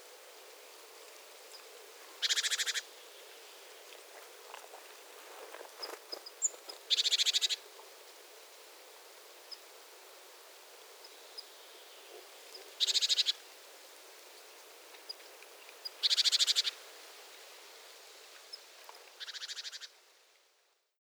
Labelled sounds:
Great Tit (Parus major)
- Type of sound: call